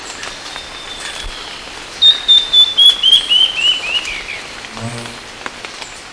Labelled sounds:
Southern Chestnut-tailed Antbird (Sciaphylax hemimelaena)
- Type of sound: song
- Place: Noel Kempff Mercado National Park, Huanchaca Dos, Bolivia
- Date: 2002-11-11 05:45
- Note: Perch height 1 m. Distance to mike: 5 m. single female song. Habitat: Evergreen lowland forest, Gallery forest. Ref: NKM06B683